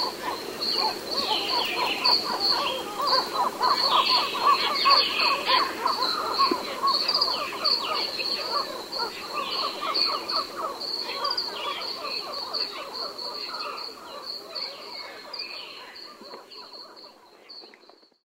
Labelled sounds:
Arabian Partridge (Alectoris melanocephala)